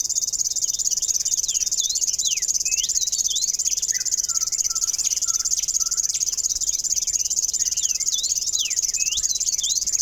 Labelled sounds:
River Warbler (Locustella fluviatilis)
- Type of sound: song